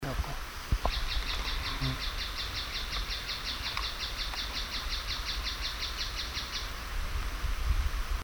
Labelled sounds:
Mouse-colored Tapaculo (Scytalopus speluncae)
- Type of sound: song
- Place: Camino hacia Agulhas Negras (bosque de Araucarias), PN Itatiaia, Rio de Janeiro, Brazil
- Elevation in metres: 2100
- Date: 2004-02-20